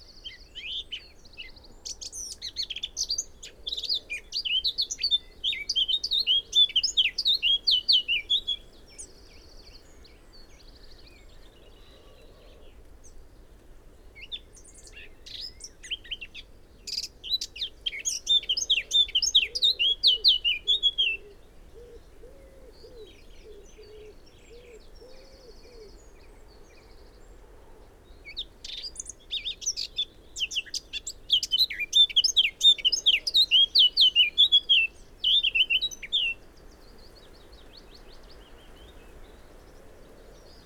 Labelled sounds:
Eurasian Blackcap (Sylvia atricapilla)
- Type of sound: song